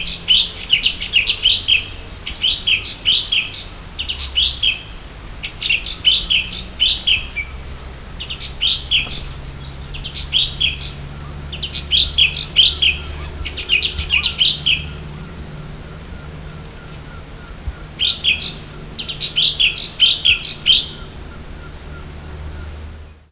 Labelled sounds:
Bronzed Drongo (Dicrurus aeneus)
- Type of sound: song
- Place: Doi Ang Khang, Chiang Mai, Thailand
- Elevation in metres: 1600
- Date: 1991-03-26